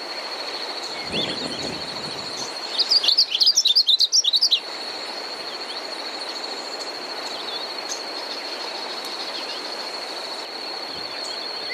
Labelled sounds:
Glaucous-blue Grosbeak (Cyanoloxia glaucocaerulea)